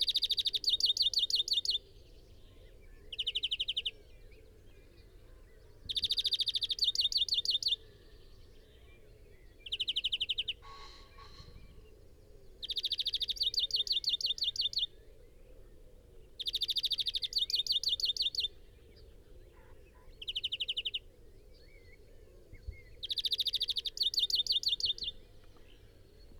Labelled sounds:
European Greenfinch (Chloris chloris)
- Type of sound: song